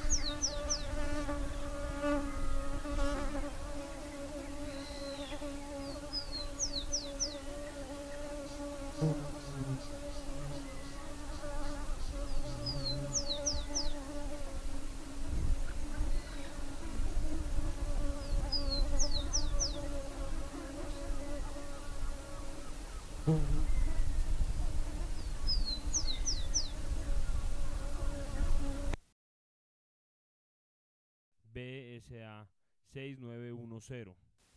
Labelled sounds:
Rufous-collared Sparrow (Zonotrichia capensis)